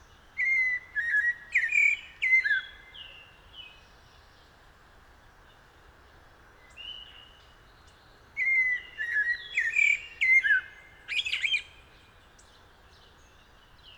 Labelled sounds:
Rufous-backed Thrush (Turdus rufopalliatus)
- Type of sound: song